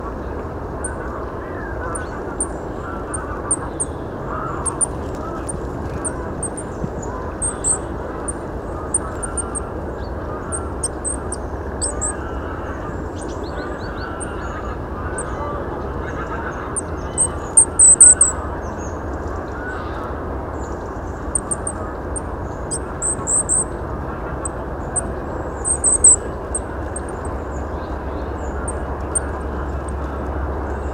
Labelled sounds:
Goldcrest (Regulus regulus)
- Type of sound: call
- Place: Lexmond, Vijfheerenlanden, Zuid-Holland, Netherlands
- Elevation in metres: 0
- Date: 2021-01-13 10:00
- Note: Two fouraging birds of which one was a male